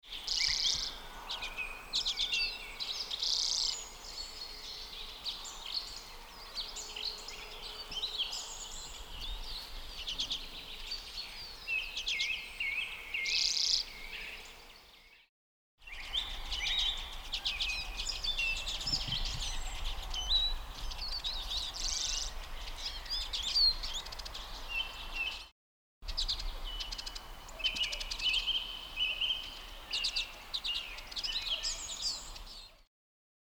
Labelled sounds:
Common Redpoll (Acanthis flammea)
- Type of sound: call
- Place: Gmina Lipowiec Kościelny, mławski, mazowieckie, Poland
- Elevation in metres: 160
- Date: 2017-04-01 07:00